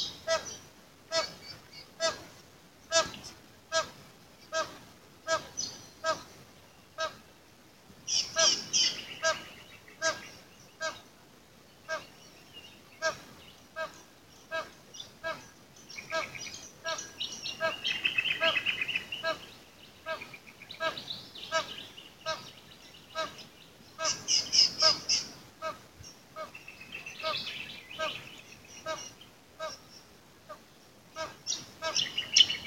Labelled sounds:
Magpie Goose (Anseranas semipalmata)
- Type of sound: call